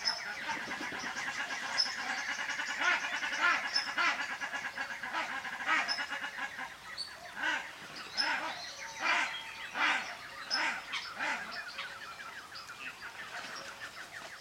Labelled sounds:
Common Shelduck (Tadorna tadorna)
- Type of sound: call